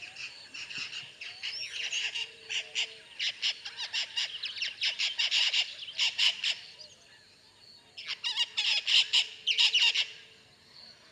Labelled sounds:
White-fronted Amazon (Amazona albifrons)
- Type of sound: call